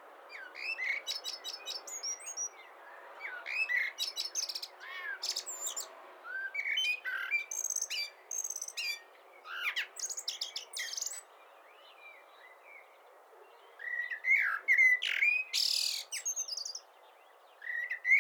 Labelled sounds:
Common Blackbird (Turdus merula)
- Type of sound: song